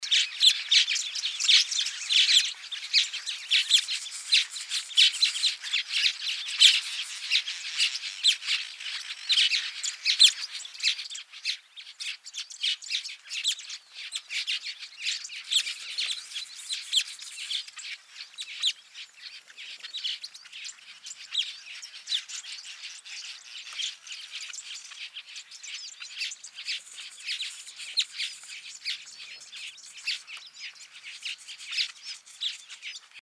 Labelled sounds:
Cape Weaver (Ploceus capensis)
- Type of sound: call
- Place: Malmesbury, West Coast DC, Western Cape, South Africa
- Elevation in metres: 40
- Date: 2019-10-20 09:43